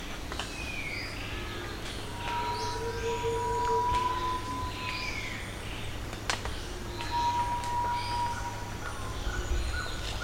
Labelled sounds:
White-throated Tinamou (Tinamus guttatus)
- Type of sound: song
- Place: Novo Repartimento, Pará, Brazil
- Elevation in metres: 130
- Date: 2018-01-20 08:00